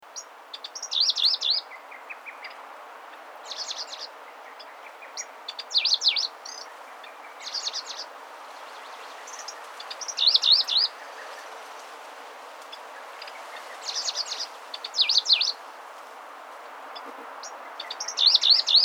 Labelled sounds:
Styan's Grasshopper Warbler (Helopsaltes pleskei)
- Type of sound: song
- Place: Miyake-jima, Cape Izu, Japan
- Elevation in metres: 20
- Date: 2013-06-18 08:33
- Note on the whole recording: Different location and different bird to XC155767, XC155838, XC155839, XC155840. Dense wind-swept bamboo thicket with scattered bushes